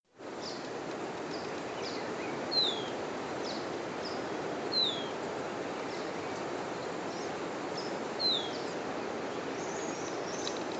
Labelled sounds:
Golden-faced Tyrannulet (Zimmerius chrysops)
- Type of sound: call
- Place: Santa María, Boyacá, Colombia
- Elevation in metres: 800
- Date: 2016-07-05 12:10